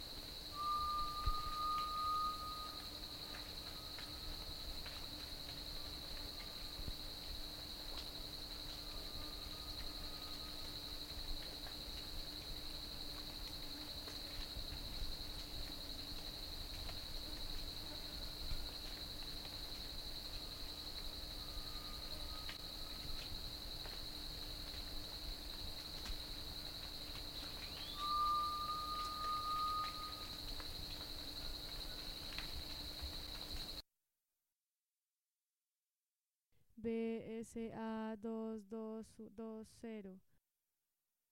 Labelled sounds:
Cinereous Tinamou (Crypturellus cinereus)
- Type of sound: song
- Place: PNN Chiribiquete, Solano, Caquetá, Colombia
- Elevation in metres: 350
- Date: 2000-01-04